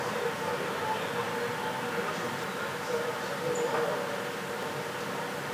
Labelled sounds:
Song Thrush (Turdus philomelos)
- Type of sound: call, flight call, nocturnal flight call
- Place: Montpellier, Hérault, Occitanie, France
- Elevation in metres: 40
- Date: 2024-05-01 03:04